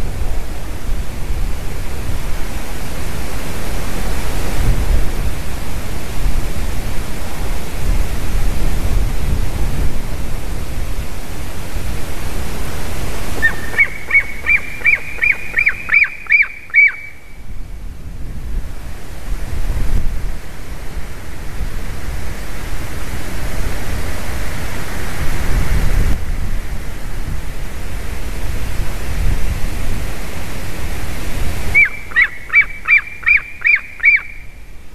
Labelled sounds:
White-tailed Eagle (Haliaeetus albicilla)